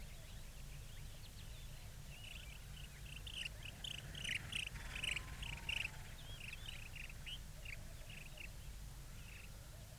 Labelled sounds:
Desert Finch (Rhodospiza obsoleta)
- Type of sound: flight call
- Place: Sukaity, Karmana tumani, Navoiy viloyati, Uzbekistan
- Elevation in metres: 320
- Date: 2021-05-21 05:00